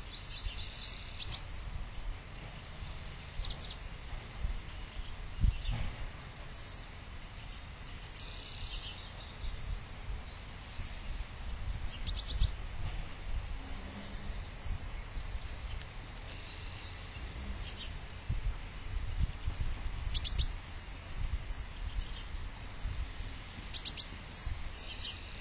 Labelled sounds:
Chestnut-backed Chickadee (Poecile rufescens)
- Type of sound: call